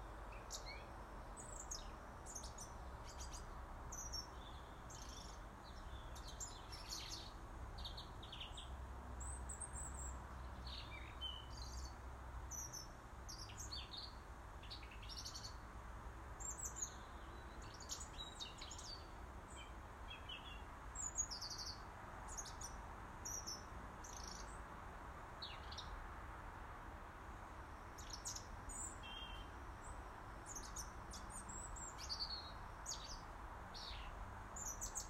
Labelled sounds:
European Robin (Erithacus rubecula)